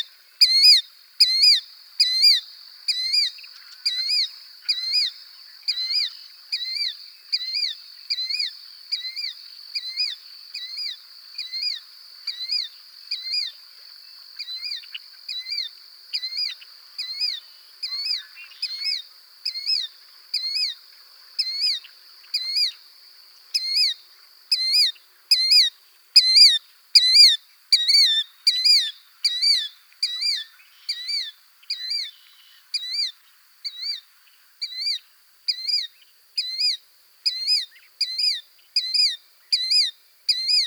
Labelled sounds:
Killdeer (Charadrius vociferus)
- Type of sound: flight call